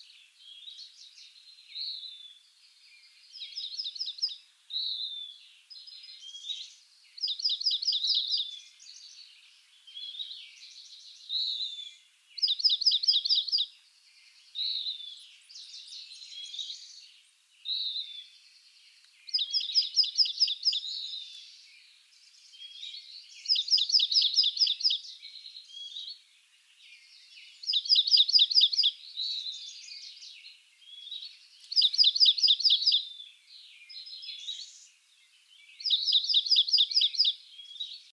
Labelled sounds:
Dark-eyed Junco (Junco hyemalis)
- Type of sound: dawn song